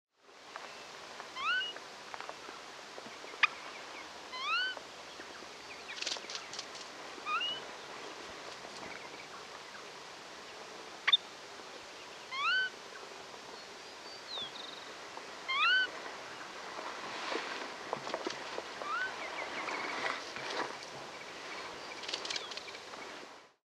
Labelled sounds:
Salinas Monjita (Neoxolmis salinarum)